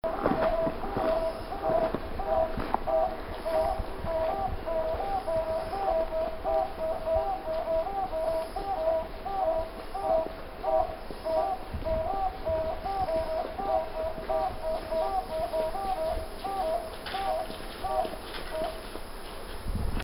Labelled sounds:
Toucan Barbet (Semnornis ramphastinus)
- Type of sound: song
- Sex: female, male
- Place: Bellavista-Mindo road, Pichincha, Ecuador
- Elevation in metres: 1900
- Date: 2014-07-04 10:00